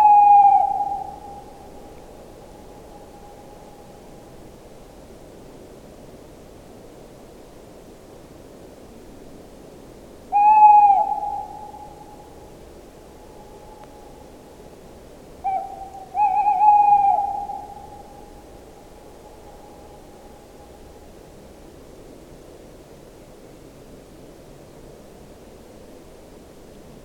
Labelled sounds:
Tawny Owl (Strix aluco)